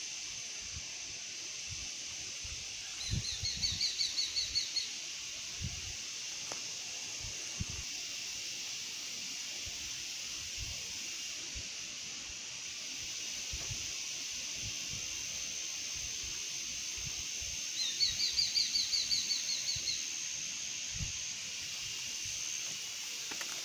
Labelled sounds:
Bat Falcon (Falco rufigularis)
- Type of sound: song
- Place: El Valle de Antón, Coclé Province, Panama
- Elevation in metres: 600
- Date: 2021-04-04 12:28